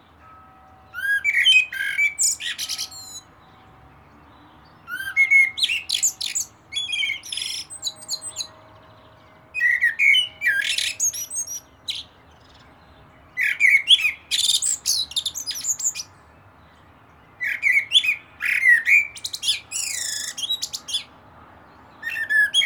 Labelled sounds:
Common Blackbird (Turdus merula)
- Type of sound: song